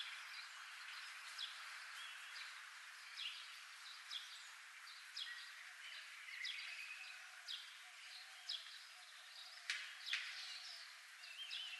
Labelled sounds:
Eurasian Tree Sparrow (Passer montanus)